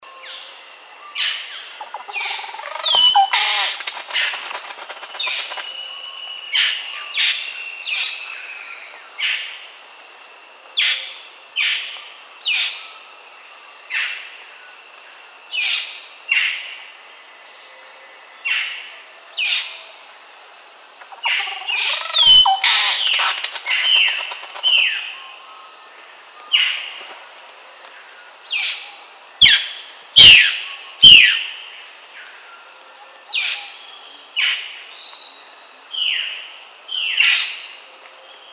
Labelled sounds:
Crested Oropendola (Psarocolius decumanus)
- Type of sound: song
- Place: Portillo, S of Iberia, Madre de Dios, Peru
- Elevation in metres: 300
- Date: 2011-11-18 08:15
- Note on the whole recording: Natural song from a male that was with a flock of Cyanocorax violaceus (very vocal in cut). the Psarocolius was perched about 10m up in Cecropia along road. As it sang, it fell forward, then raised and ruffled wings